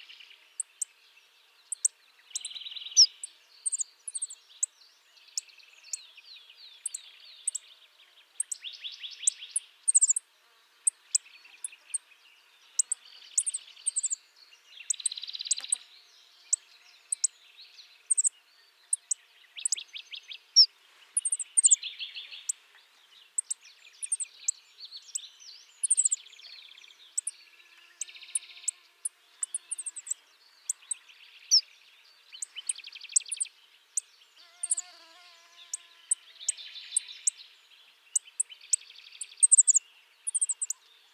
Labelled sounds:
Chestnut-eared Bunting (Emberiza fucata)
- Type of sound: alarm call